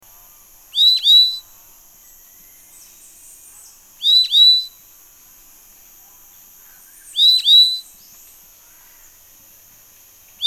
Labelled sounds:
Velvet-fronted Euphonia (Euphonia concinna)
- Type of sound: call
- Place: Bellavista Reserve, Victoria, Caldas, Colombia
- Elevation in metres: 950
- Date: 2011-06-29 10:45